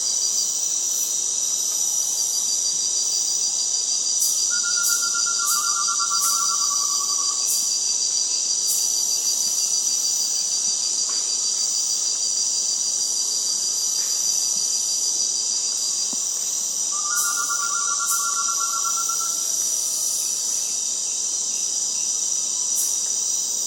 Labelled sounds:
Amazonian Pygmy Owl (Glaucidium hardyi)